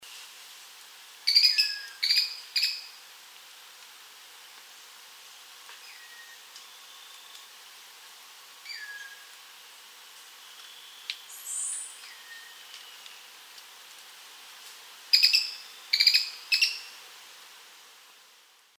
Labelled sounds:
Brown-breasted Bamboo Tyrant (Hemitriccus obsoletus)
- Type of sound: call
- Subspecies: obsoletus
- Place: Parque Estadual Intervales. Barra Grande, Brazil
- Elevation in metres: 800
- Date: 2003-10-30 10:52
- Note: Montane forest. This is Call B in our DVD-ROM 'Birds of Brazil'